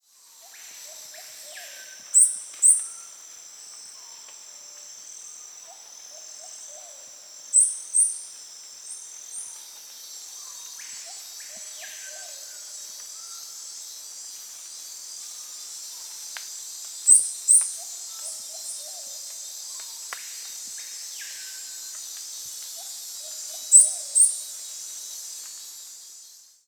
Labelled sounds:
Fulvous-crested Tanager (Tachyphonus surinamus)
- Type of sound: call
- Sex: female
- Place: Roura, Montagne des Chevaux, French Guiana
- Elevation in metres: 110
- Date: 2020-03-21 10:00